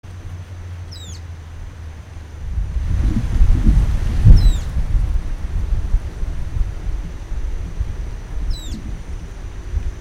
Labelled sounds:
Social Flycatcher (Myiozetetes similis)
- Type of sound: alarm call
- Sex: male
- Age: adult
- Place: La Fortuna, San Carlos, Provincia de Alajuela, Costa Rica
- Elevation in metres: 700
- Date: 2017-01-12 16:30